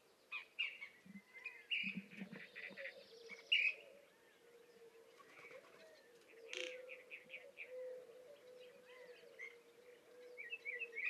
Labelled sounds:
Greater Roadrunner (Geococcyx californianus)
- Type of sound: bill rattle